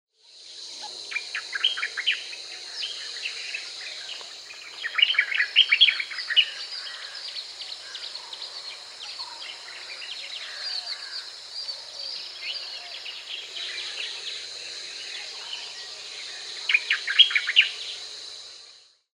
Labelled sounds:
White-browed Bulbul (Pycnonotus luteolus)
- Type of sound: song
- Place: Udawalawa area, Sri Lanka
- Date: 2016-03-29 7:00